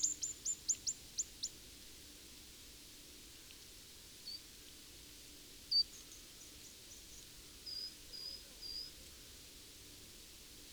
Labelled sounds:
Short-toed Treecreeper (Certhia brachydactyla)